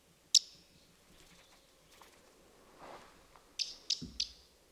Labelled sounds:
Eurasian Crag Martin (Ptyonoprogne rupestris)
- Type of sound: flight call
- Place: Province de Boulemane, Fès-Meknès, Morocco
- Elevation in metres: 1200
- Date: 2019-05-12 07:00